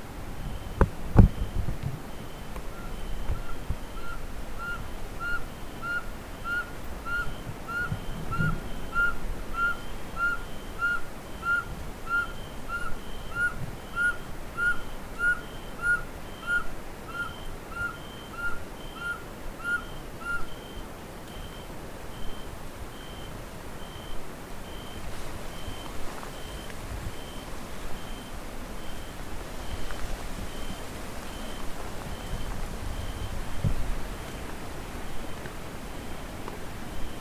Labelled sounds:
Yungas Pygmy Owl (Glaucidium bolivianum)
- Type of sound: song